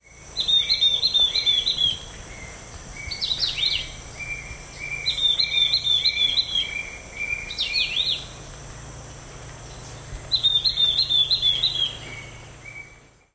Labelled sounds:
Ferruginous-backed Antbird (Myrmoderus ferrugineus)
- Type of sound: song
- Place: Rio Grande forest reserve, Bolívar, Venezuela
- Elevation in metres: 160
- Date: 2015-02-07 00:00